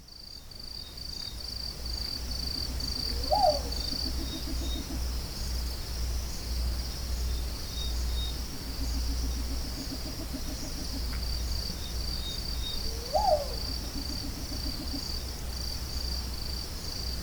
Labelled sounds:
African Wood Owl (Strix woodfordii)
- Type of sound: call
- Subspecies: woodfordii
- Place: Zambia Simonga, Livingstone, Southern, Zambia
- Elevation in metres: 900
- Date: 2013-03-07 05:15